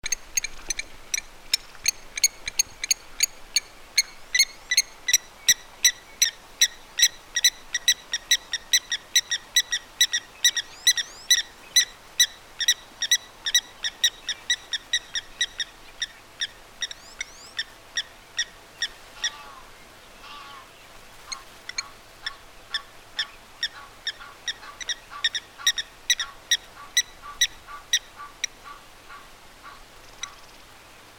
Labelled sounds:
Blacksmith Lapwing (Vanellus armatus)
- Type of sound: call
- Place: Namutoni, Etosha National Park, Namibia
- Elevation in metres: 1100
- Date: 2017-10-30 17:00
- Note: Two birds in conversation, about ten meters apart